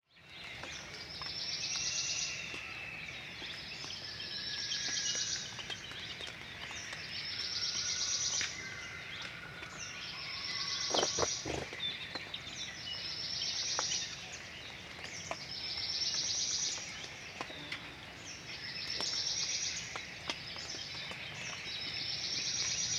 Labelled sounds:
Grey-breasted Prinia (Prinia hodgsonii)
- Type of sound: song
- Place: Bardiya National Park, Bardiya, Lumbini Province, Nepal
- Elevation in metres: 170
- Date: 2023-02-26 06:30